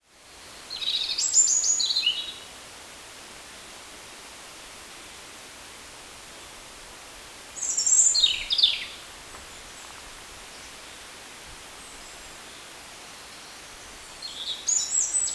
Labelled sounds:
European Robin (Erithacus rubecula)
- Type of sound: song
- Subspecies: rubecula
- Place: L'vivs'ka city council (near Vynnyky), Lviv Oblast, Ukraine
- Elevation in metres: 360
- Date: 2017-06-21 12:00